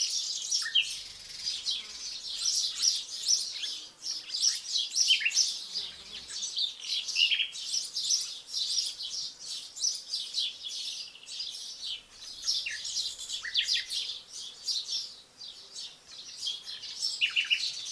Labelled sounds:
House Sparrow (Passer domesticus)